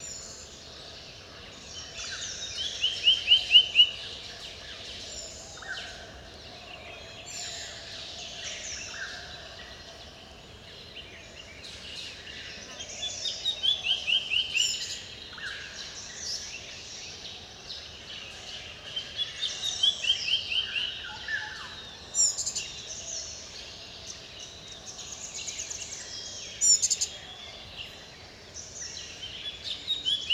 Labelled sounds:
Black-headed Cuckooshrike (Lalage melanoptera)
- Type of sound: call, song
- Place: Karwapani-Asarori Fireline, Dehradun, Uttarakhand, India
- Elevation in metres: 600
- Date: 2019-04-16 06:30